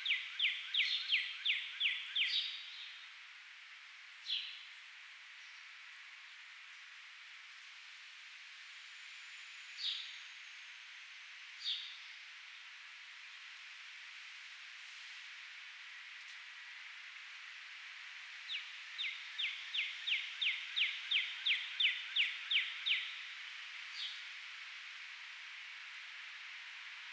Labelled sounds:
Northern Cardinal (Cardinalis cardinalis)